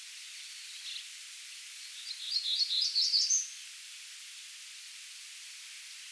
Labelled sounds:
Black-throated Grey Warbler (Setophaga nigrescens)
- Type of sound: song
- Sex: male
- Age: adult
- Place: Bake Oven Creek, Maupin, Wasco County, Oregon, United States
- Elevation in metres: 280
- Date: 2020-06-11 14:32